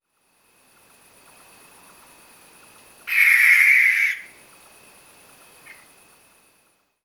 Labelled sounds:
Western Barn Owl (Tyto alba)
- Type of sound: call, nocturnal call
- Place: Marjal dels Moros (Sagunt), Valencia, Comunidad Valenciana, Spain
- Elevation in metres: 0
- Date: 2020-06-08 22:35